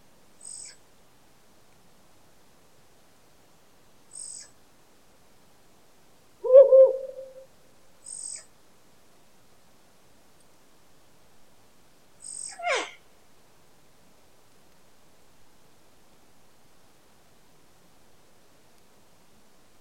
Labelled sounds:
Himalayan Owl (Strix nivicolum)